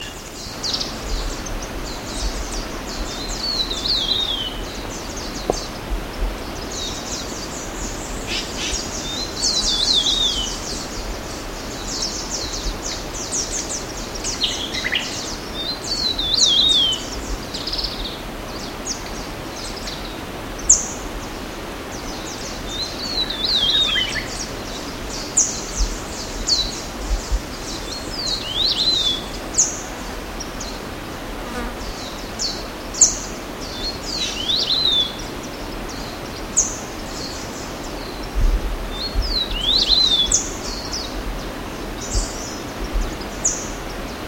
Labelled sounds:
Sunda Bush Warbler (Horornis vulcanius)
- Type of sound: song
- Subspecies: everetti
- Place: Timor Barat, Gunung Mutis, Indonesia